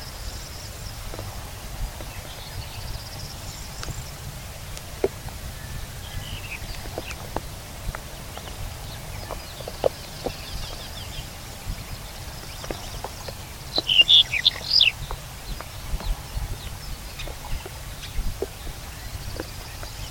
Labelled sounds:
Black-headed Bunting (Emberiza melanocephala)
- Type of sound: song